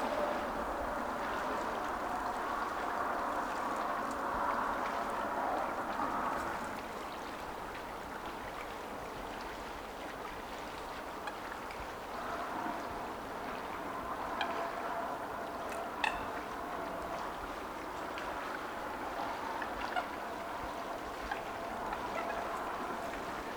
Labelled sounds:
American Coot (Fulica americana)
- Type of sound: call